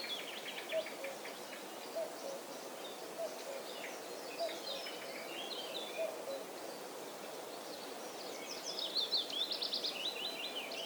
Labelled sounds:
Eurasian Blackcap (Sylvia atricapilla)